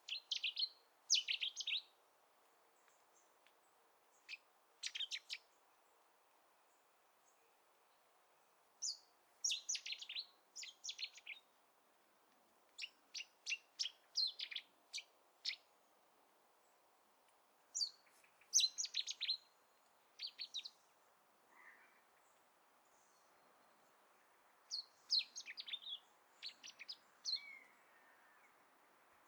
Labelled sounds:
Cetti's Warbler (Cettia cetti)